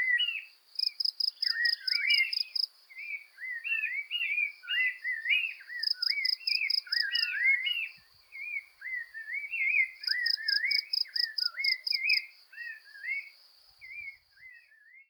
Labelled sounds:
Abbott's Babbler (Malacocincla abbotti)
- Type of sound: song